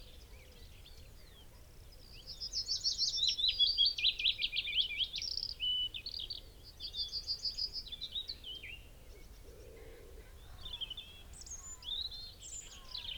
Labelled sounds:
Willow Warbler (Phylloscopus trochilus)
- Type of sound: song